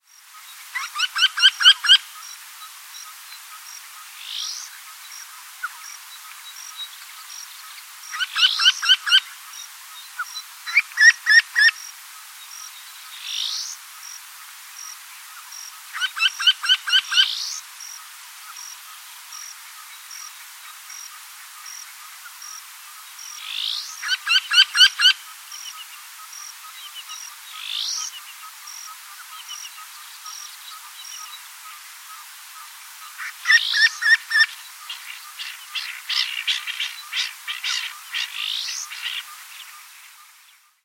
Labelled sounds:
Red-throated Wryneck (Jynx ruficollis)
- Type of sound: call
- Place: Shaw Park, Bathurst District, Eastern Cape, South Africa
- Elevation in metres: 70
- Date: 2017-12-11 08:45
- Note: Bird calling from dead tree, occasionally answered by another nearby